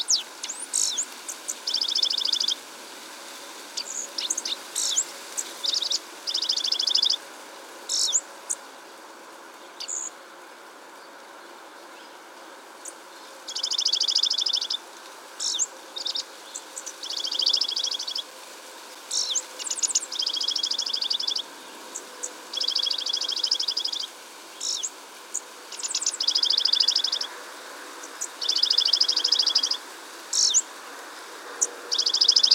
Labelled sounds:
Dark-eyed Junco (Junco hyemalis)
- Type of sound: song